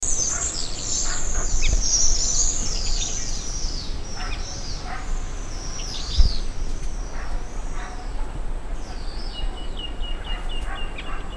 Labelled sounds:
Malagasy Black Swift (Apus balstoni)
- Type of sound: call
- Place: Antsiranana Urban, Antsiranana Province, Madagascar
- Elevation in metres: 2
- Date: 2020-08-24 08:15